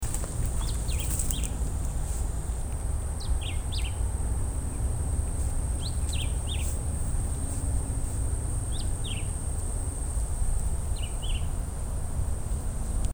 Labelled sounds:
Black-whiskered Vireo (Vireo altiloquus)
- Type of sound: song
- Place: Marathon - Kmart / Publix - MM50 (near Marathon), Monroe County, Florida, United States
- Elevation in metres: 0
- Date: 2018-06-13 14:00
- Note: singing black-whiskered vireo